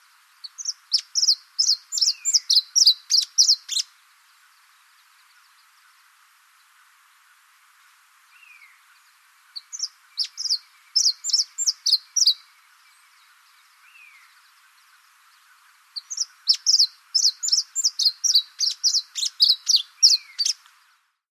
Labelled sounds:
Glossy Flowerpiercer (Diglossa lafresnayii)
- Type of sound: song
- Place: Reserva Yanacocha, Volcan Pichincha, Pichincha, Ecuador
- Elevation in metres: 3500
- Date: 2015-04-03 08:30